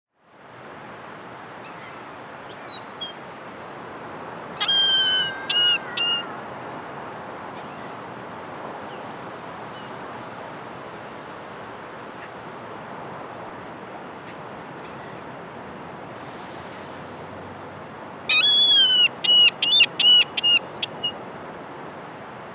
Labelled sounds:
Laughing Gull (Leucophaeus atricilla)
- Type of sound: call
- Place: Jetty Park, Port Canaveral, Florida, United States
- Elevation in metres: 0
- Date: 2017-09-13 07:43